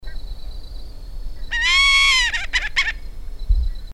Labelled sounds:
White-tailed Hawk (Geranoaetus albicaudatus)
- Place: Patrocínio, Minas Gerais State, Brazil
- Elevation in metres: 1013
- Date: 2008-07-31 16:40
- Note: Female, near the nest